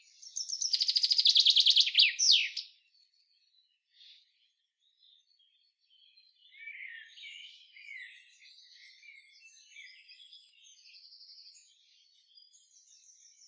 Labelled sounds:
Common Chaffinch (Fringilla coelebs)
- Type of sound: song